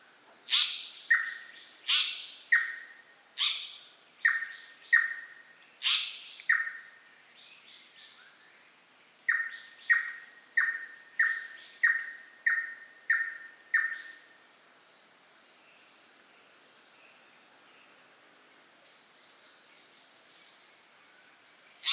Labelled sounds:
Greater Racket-tailed Drongo (Dicrurus paradiseus)
- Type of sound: call, song
- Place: Penang Island, Penang NP, Malaysia
- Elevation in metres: 320
- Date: 2020-02-12 09:00
- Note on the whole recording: rainforest